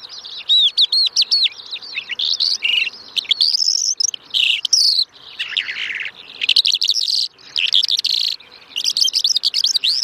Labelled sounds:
Calandra Lark (Melanocorypha calandra)
- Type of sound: song